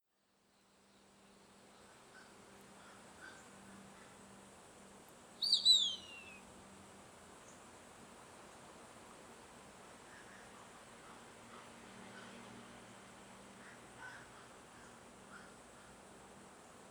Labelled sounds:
Mississippi Kite (Ictinia mississippiensis)
- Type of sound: call
- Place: Skidaway Island, Chatham County, GA USA, United States
- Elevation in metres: 0
- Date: 2016-07-05 11:30
- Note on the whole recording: One individual was perched in a tall loblolly pine tree, and another hovered in the air above. It appeared the perched bird, likely a juvenile, was the only one vocalizing. Toward the end of this file the call changes to what one might assume is a juvenile call to a parent birds. The perched bird was still there 3 hours later alternately flying and roosting in one of two pine trees. This recording was made with a Sound Devices 722 with a Sennheiser ME67 microphone. The microphone has low-cut filter turned on. The only alteration other than the removal of human artifacts, is noise reduction in Audacity, which performed well with only one pass. I have previously recorded this species here. The other is an abysmal recording which I would happily dispose